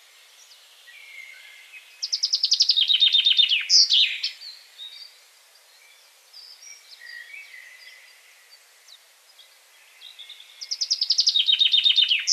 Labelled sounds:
Common Chaffinch (Fringilla coelebs)
- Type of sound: song